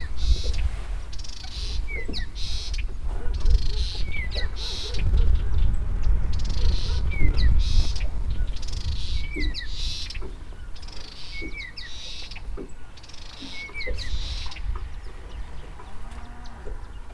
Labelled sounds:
Apolinar's Wren (Cistothorus apolinari)
- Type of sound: song
- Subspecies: apolinari
- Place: Vereda La Puerta, Tota, Lago de Tota (5.506, -72.963) - Tota, Boyaca, Colombia
- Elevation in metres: 3015
- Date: 2020-03-14 08:30